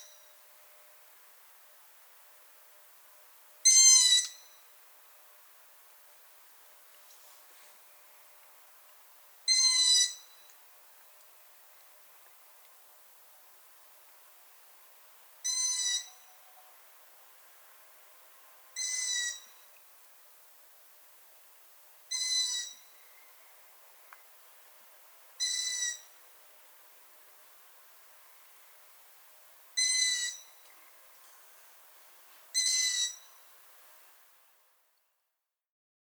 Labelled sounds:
Long-eared Owl (Asio otus)
- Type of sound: begging call